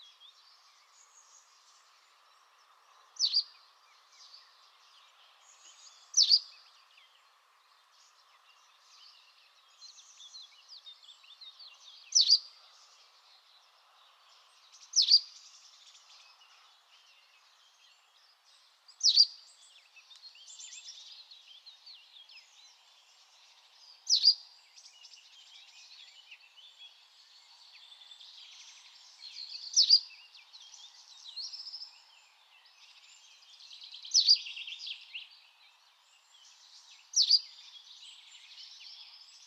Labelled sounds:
White Wagtail (Motacilla alba)
- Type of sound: song